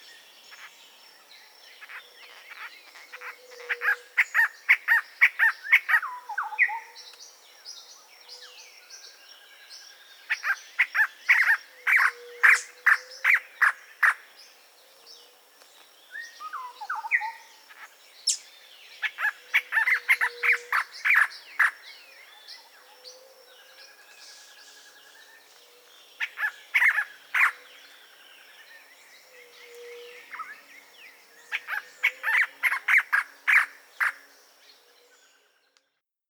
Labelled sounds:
Jet Antbird (Cercomacra nigricans)
- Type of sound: song